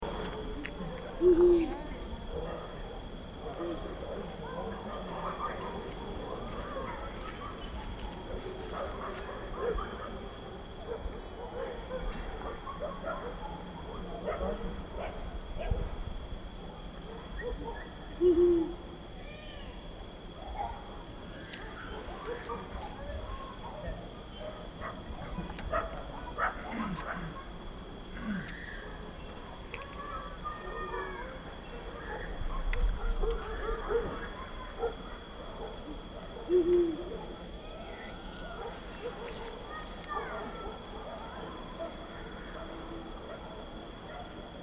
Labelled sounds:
Brown Wood Owl (Strix leptogrammica)
- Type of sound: call
- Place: Bhimtal, Nainital, Uttarakhand, India
- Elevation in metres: 1500
- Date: 2016-04-04 07:30